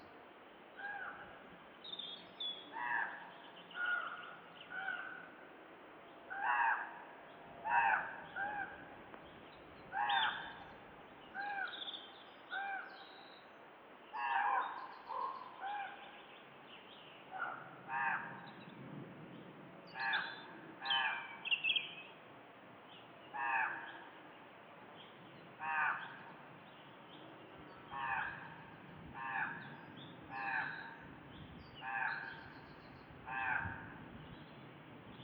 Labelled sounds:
Northern Raven (Corvus corax)
- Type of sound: begging call